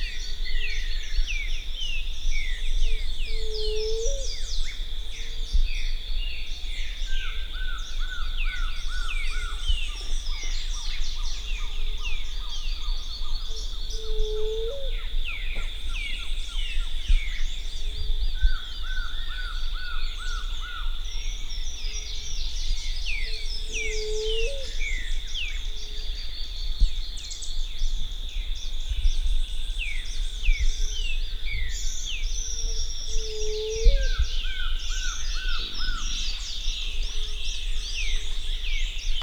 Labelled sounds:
White-tipped Dove (Leptotila verreauxi)
- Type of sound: song